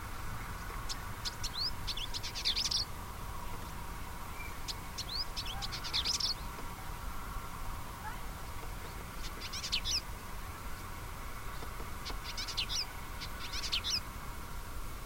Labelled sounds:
Village Indigobird (Vidua chalybeata)
- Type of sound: song
- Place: Graaff-Reinet (near Adendorp), Western District, Eastern Cape, South Africa
- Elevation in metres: 700
- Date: 2017-03-26 09:00